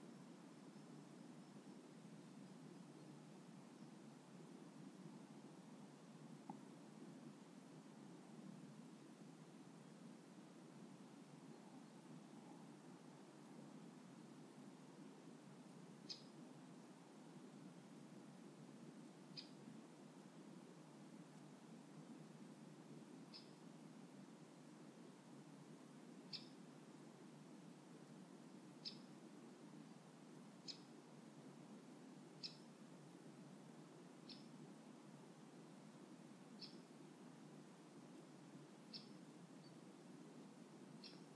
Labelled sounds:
Great Spotted Woodpecker (Dendrocopos major)
- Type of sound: alarm call